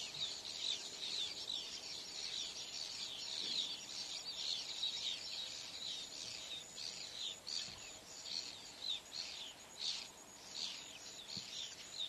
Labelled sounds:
Whiskered Tern (Chlidonias hybrida)